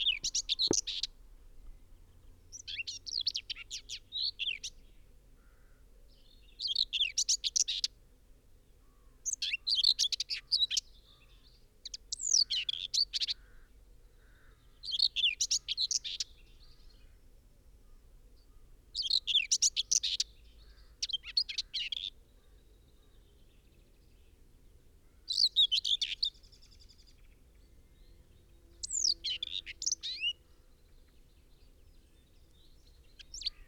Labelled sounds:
Common Whitethroat (Curruca communis)
- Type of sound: song
- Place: Ryedale District (near Helperthorpe), North Yorkshire, England, United Kingdom
- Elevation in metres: 80
- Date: 2014-05-03 06:58